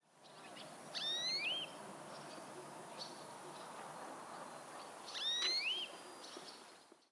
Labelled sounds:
European Greenfinch (Chloris chloris)
- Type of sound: call
- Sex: male
- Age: adult
- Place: Gmina Narewka (near Siemianówka), Powiat hajnowski, Podlaskie, Poland
- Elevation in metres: 150
- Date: 2021-07-18 19:45